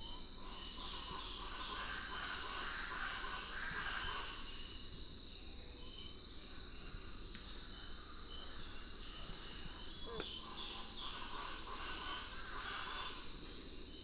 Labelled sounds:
Speckled Chachalaca (Ortalis guttata)
- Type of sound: song